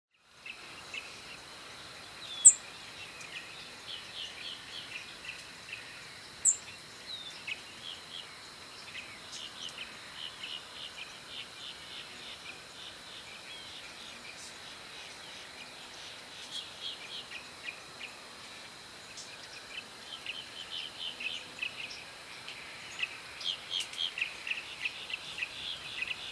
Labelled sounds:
Western Spindalis (Spindalis zena)
- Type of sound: call, flight call
- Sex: male
- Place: Markham Park, Broward County, Florida, United States
- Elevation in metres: 0
- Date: 2016-01-31 07:34
- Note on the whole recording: see photo, perched in one spot (observed by 1/2 dozen birders), then flight at end